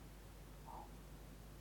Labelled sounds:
Eurasian Bittern (Botaurus stellaris)
- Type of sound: nocturnal flight call
- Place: Mörbylånga Municipality, Kalmar län, Sweden
- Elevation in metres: 10
- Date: 2024-03-18 19:08